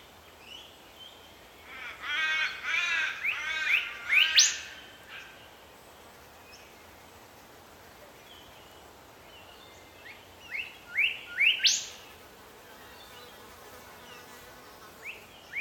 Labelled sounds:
Western Whistler (Pachycephala fuliginosa)
- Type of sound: song